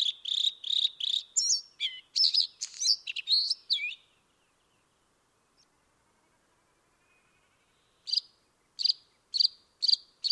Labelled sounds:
Bluethroat (Luscinia svecica)
- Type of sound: song